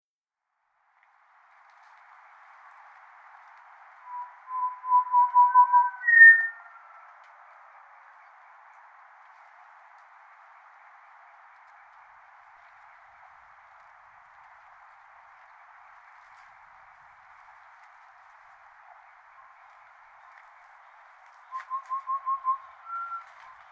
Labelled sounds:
Niceforo's Wren (Thryophilus nicefori)